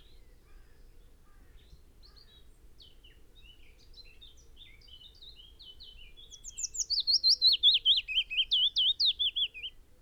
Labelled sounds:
Willow Warbler (Phylloscopus trochilus)
- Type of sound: song